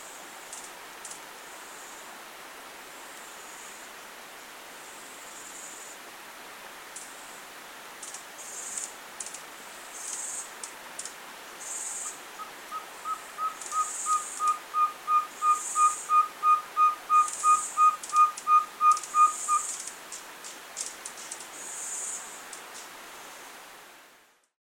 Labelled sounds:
Andean Pygmy Owl (Glaucidium jardinii)
- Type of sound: song